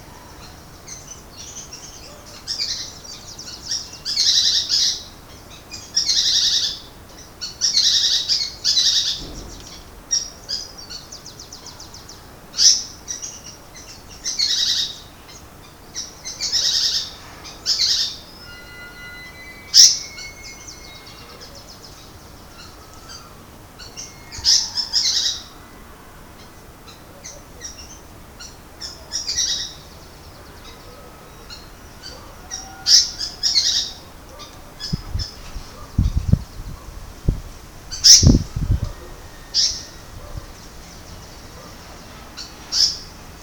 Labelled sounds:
African Paradise Flycatcher (Terpsiphone viridis)
- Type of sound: call, song
- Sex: female
- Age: adult
- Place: Gwarinpa Estate, Abuja, Federal Capital Territory, Nigeria
- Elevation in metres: 460
- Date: 2020-11-25 10:30